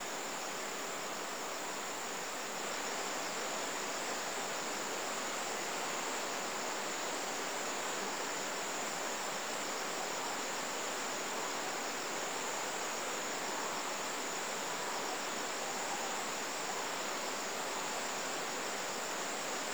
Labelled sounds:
Parasongella ornaticeps
- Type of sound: calling song
- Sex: male
- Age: adult
- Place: Prachuap Khiri Khan, 4 km SE Pala-U (village) [outside the NP border], Thailand
- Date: 1993-04-02
- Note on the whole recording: Filename: 0657.wav; tape: BASF CMII; tape no.: SO3/93:620-667; filter: microphone filter below 100 Hz